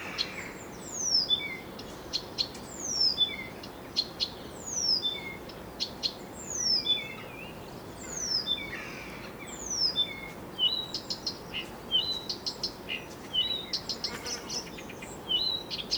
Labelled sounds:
Blyth's Reed Warbler (Acrocephalus dumetorum)
- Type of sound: song